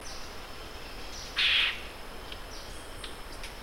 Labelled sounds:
Plain-brown Woodcreeper (Dendrocincla fuliginosa)
- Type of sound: call
- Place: Cerro de Paja, Carabobo, Venezuela
- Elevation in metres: 1200
- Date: 2002-08-09 08:00
- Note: ID certainty 100%. (Archiv. tape 160 side A track 4 seq. A)